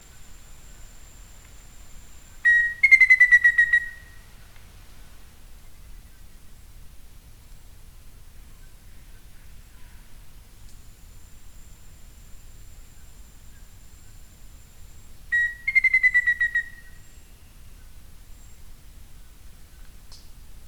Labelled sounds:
Black-faced Antthrush (Formicarius analis)
- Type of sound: song
- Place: Carajás, Aguas Claras area, Pará, Brazil
- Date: 2005-01-11 10:45
- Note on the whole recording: ID certainty 100%. (Archiv. tape 352 side A track 15 seq. A)